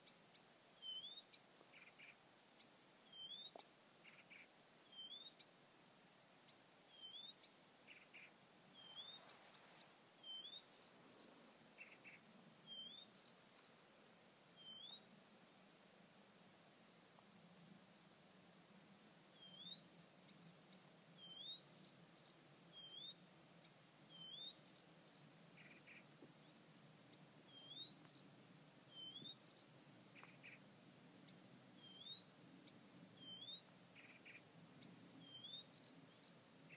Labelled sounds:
Blyth's Reed Warbler (Acrocephalus dumetorum)
- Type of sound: song